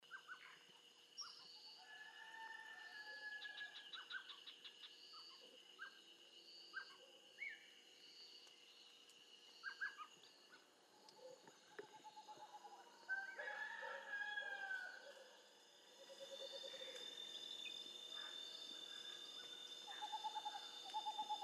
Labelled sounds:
Elf Owl (Micrathene whitneyi)
- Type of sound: call
- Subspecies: whitneyi
- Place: Arroyo La Aduana, Álamos, Sonora, Mexico
- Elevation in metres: 500
- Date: 2018-07-23 05:03
- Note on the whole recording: low gain scattered calls at dawn, a more excited (but still soft) series after 4:20